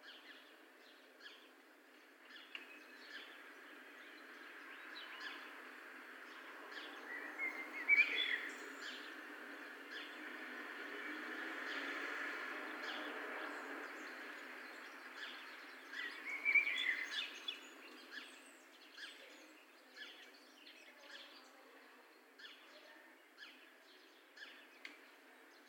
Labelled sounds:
Common Blackbird (Turdus merula)
- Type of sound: song